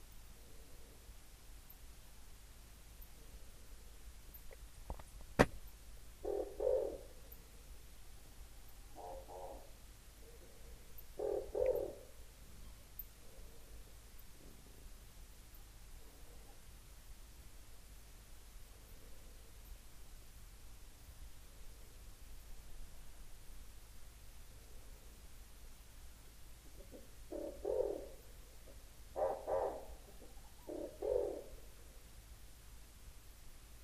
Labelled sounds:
Chaco Owl (Strix chacoensis)
- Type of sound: song